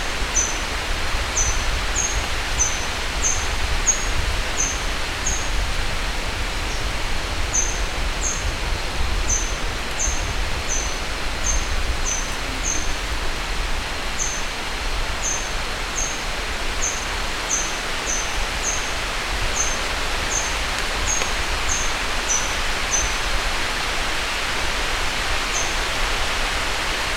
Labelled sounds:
White-chinned Myzomela (Myzomela albigula)
- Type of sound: call